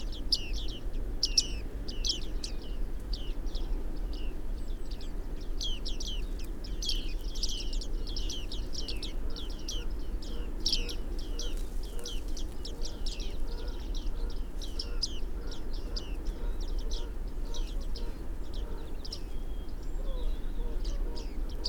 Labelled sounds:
Bearded Reedling (Panurus biarmicus)
- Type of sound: call